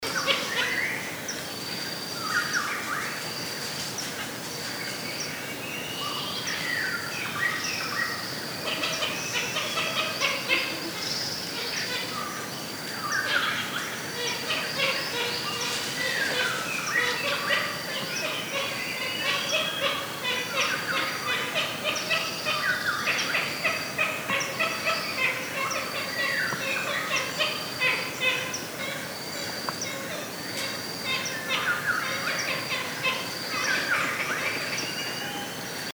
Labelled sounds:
Siamese Fireback (Lophura diardi)
- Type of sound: call, song
- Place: Vietnam-
- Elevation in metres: 140
- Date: 2014-03-15 08:12